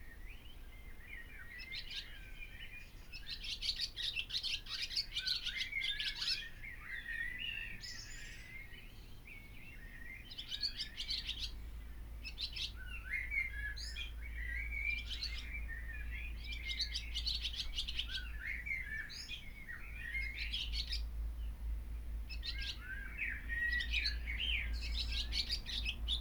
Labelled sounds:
Barn Swallow (Hirundo rustica)
- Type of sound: song